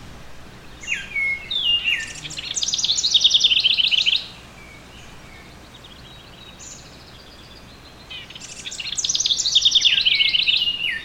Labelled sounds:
Baltimore Oriole (Icterus galbula)
- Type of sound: song